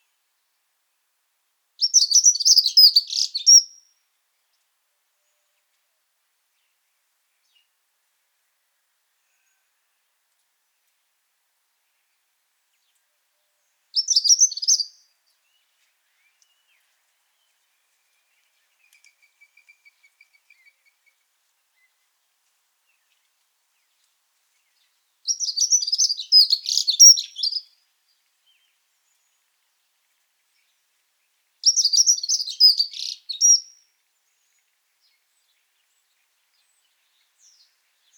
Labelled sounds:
Dunnock (Prunella modularis)
- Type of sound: song
- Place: Hasnon, Nord, Hauts-de-France, France
- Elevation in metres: 20
- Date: 2019-02-03 16:00